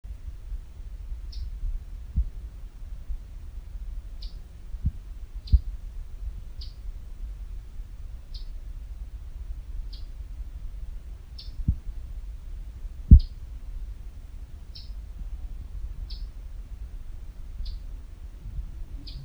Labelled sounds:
Kentucky Warbler (Geothlypis formosa)
- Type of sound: call
- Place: University of Georgia, Costa Rica
- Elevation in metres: 1100
- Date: 2017-09-22 14:00